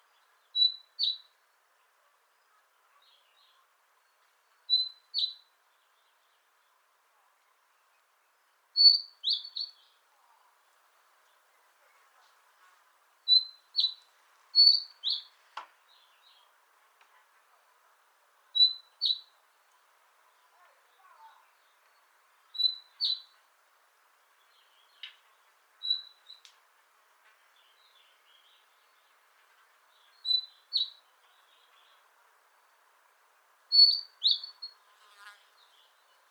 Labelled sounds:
Rufous-gorgeted Flycatcher (Ficedula strophiata)
- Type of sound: song
- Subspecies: strophiata
- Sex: male
- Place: Shengtang Shan, Dayaoshan Scenic Area, Guangxi, China
- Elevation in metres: 1800
- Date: 2002-05-16 10:00
- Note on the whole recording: Approximate location. Evergreen broadleaf woodland with dense understorey. Normalised, 24dB HP filt at 1kHz